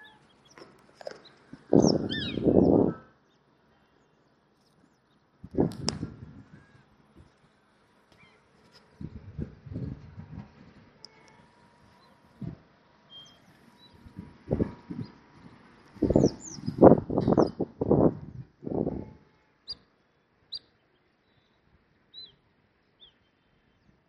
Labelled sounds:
River Tern (Sterna aurantia)
- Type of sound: call